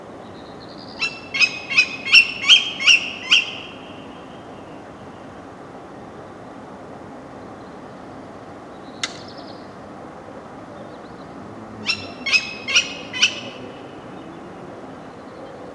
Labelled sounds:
Tawny Owl (Strix aluco)
- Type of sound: call
- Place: Savigny-sur-Orge, Essonne, Île-de-France, France
- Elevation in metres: 90
- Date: 2020-04-26 04:32